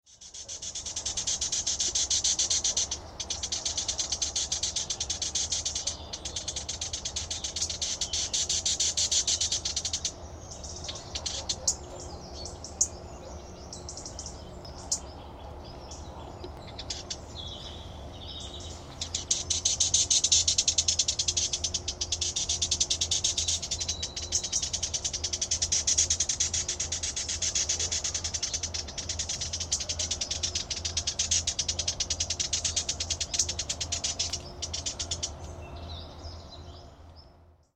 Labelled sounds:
Sardinian Warbler (Curruca melanocephala)
- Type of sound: alarm call
- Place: Praia de Mañóns, Boiro, Galicia, Spain
- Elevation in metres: 0
- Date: 2022-11-26 10:30